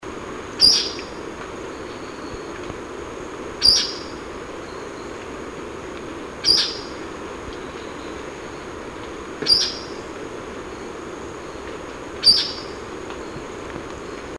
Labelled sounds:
Plain-brown Woodcreeper (Dendrocincla fuliginosa)
- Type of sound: call
- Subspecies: ridgwayi
- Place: Esmeraldas: 7 km WNW Lita, Ecuador
- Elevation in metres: 1000
- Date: 1992-08-19